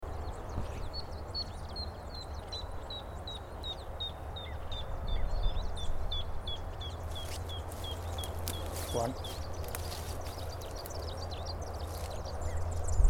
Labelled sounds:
Dot-winged Crake (Laterallus spiloptera)
- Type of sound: 'Pw' call
- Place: Rio Luján (Reserva Otamendi), Campana, Prov. Buenos Aires, Argentina
- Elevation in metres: 18
- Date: 2010-10-15 06:51